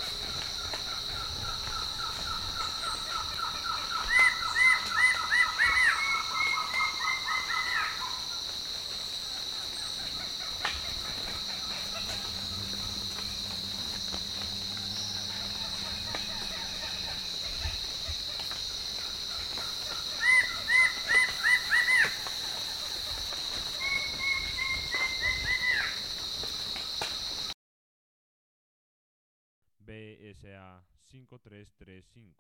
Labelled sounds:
Mouse-colored Antshrike (Thamnophilus murinus)